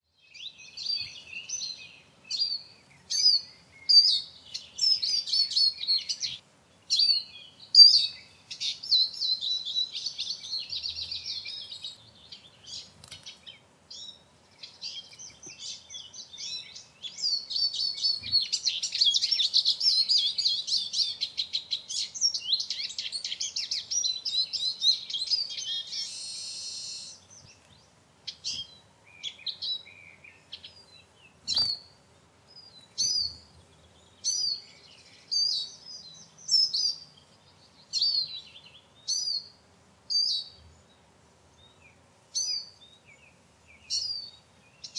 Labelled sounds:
Eurasian Siskin (Spinus spinus)
- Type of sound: song
- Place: Kåddis, Umeå, Västerbottens län, Sweden
- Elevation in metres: 60
- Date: 2023-06-27 08:00